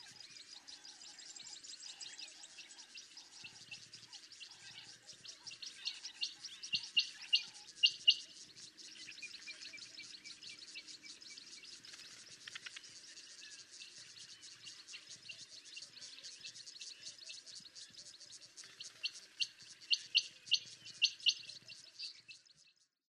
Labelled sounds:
Harlequin Quail (Coturnix delegorguei)